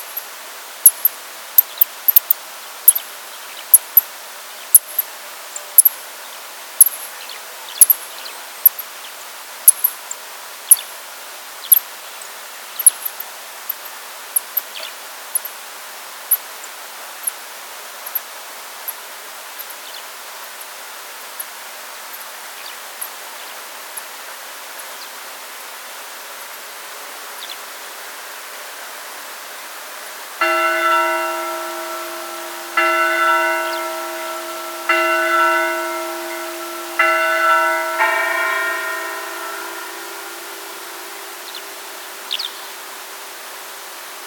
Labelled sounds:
Eurasian Skylark (Alauda arvensis)
- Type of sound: nocturnal flight call